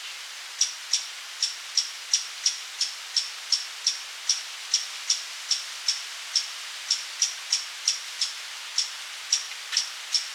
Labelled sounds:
Plain Flowerpecker (Dicaeum minullum)
- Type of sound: alarm call